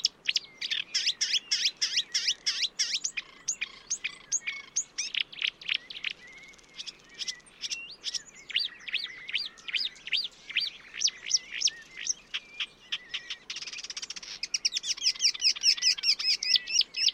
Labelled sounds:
Marsh Warbler (Acrocephalus palustris)
- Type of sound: song